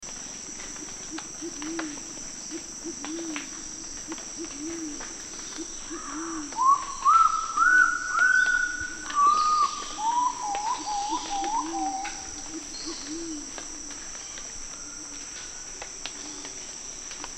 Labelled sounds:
Pale-billed Sicklebill (Drepanornis bruijnii)
- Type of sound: song
- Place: Nimbokrang, Papua, Indonesia
- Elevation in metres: 70
- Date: 2014-07-29 08:43